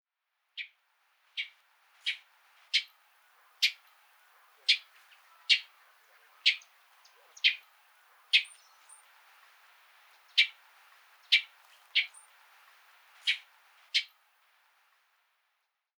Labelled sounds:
Northern Puffback (Dryoscopus gambensis)
- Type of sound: call
- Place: Brufut, Kombo North, Banjul, Gambia
- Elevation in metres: 10
- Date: 2020-02-06 09:46